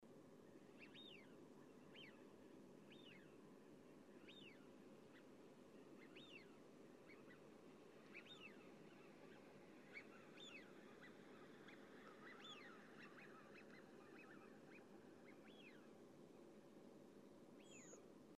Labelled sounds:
Eurasian Wigeon (Mareca penelope)
- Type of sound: nocturnal flight call
- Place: Gent, Oost-Vlaanderen, Vlaanderen, Belgium
- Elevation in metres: 10
- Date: 2020-04-02 01:00